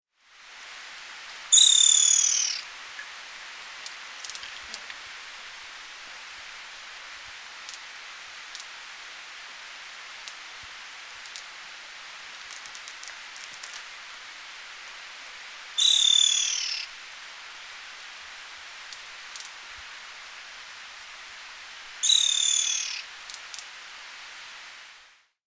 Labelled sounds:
Bronze-olive Pygmy Tyrant (Pseudotriccus pelzelni)
- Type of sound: call
- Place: Jardin, Antioquia, Colombia
- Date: 2011-02-05 16:00
- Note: With bill-snapping (or is it wing-snapping?)